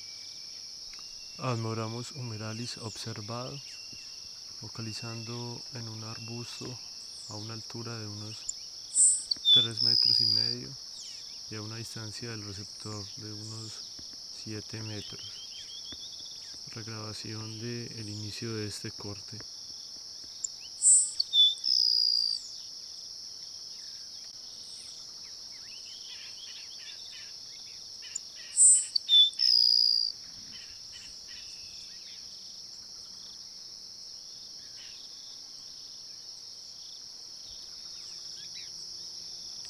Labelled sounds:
Grassland Sparrow (Ammodramus humeralis)
- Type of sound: song